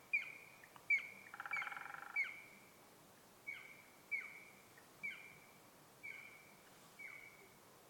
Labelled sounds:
Black Woodpecker (Dryocopus martius)
- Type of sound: call, drumming
- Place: Stolowe Mts. NP, Radków, kłodzki, Województwo dolnośląskie, Poland
- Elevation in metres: 700
- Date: 2022-03-02 6:45
- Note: 1 drumming, 1 moving bird